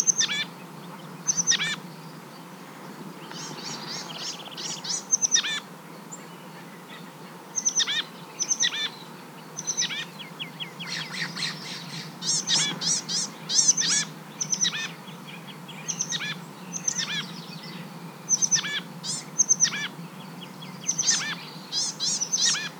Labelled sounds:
Oak Titmouse (Baeolophus inornatus)